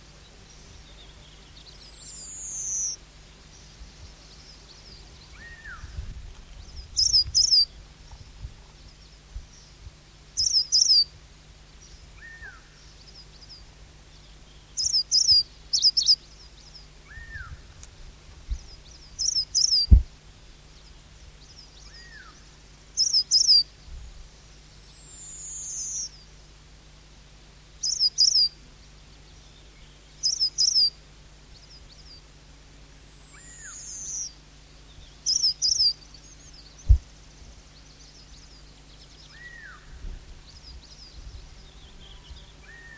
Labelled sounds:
Hume's Leaf Warbler (Phylloscopus humei)
- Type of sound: song